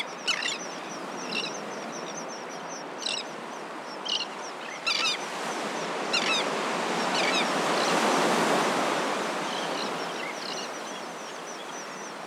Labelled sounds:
Elegant Tern (Thalasseus elegans)
- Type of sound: call